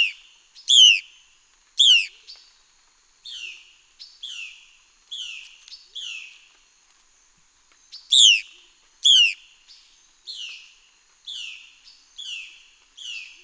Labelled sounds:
Violaceous Jay (Cyanocorax violaceus)
- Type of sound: call